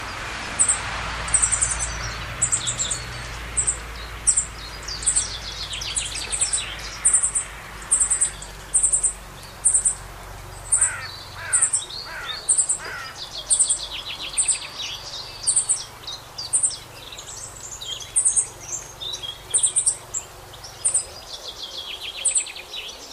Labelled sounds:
Cirl Bunting (Emberiza cirlus)
- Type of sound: begging call
- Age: juvenile
- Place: Tréméven, Côtes-d'Armor, Bretagne, France
- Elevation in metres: 60
- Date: 2020-06-16 15:30